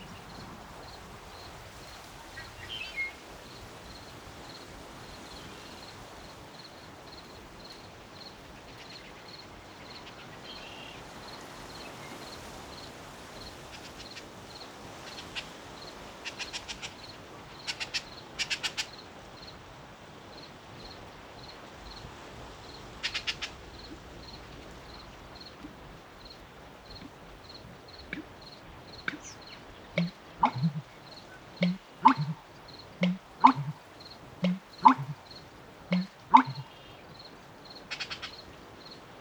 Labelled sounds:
American Bittern (Botaurus lentiginosus)
- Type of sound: song